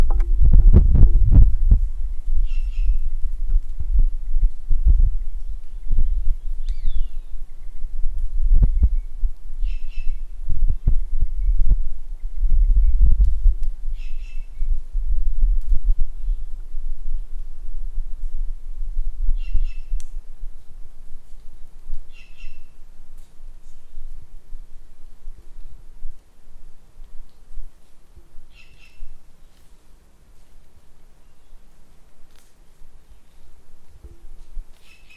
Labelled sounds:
Inca Jay (Cyanocorax yncas)
- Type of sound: call, song
- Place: Angostura, Antioquia, Colombia
- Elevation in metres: 2700
- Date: 2016-04-14 09:30
- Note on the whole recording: Two individuals were foraging in a Miconia sp tree near to a forest gap (forest interior). Recording distance was 7 meters